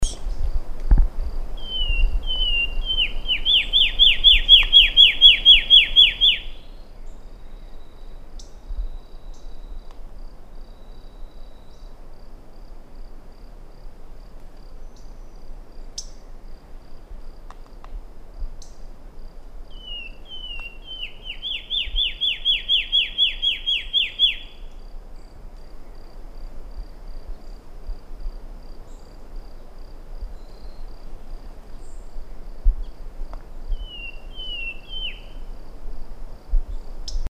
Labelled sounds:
Riverbank Warbler (Myiothlypis rivularis)
- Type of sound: song
- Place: Carlos Botelho State Park, Sao Paulo state, Brazil
- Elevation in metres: 150
- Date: 2008-04-06 07:12